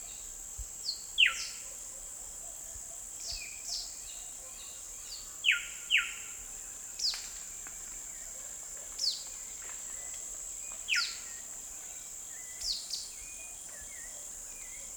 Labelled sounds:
Hauxwell's Thrush (Turdus hauxwelli)
- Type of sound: song